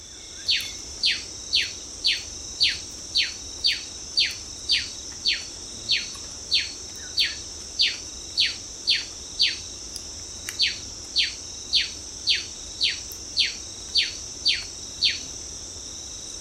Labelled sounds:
Red-eyed Puffback (Dryoscopus senegalensis)
- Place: Bakoumba, Lekoko, Haut-Ogooue, Gabon
- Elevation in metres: 550
- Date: 2021-04-18 06:30